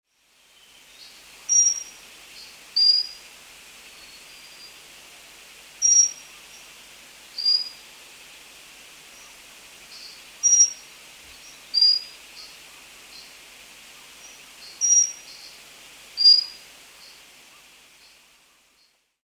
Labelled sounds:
Pygmy Cupwing (Pnoepyga pusilla)
- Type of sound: song
- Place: Mount Lang Bian, Vietnam
- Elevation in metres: 2000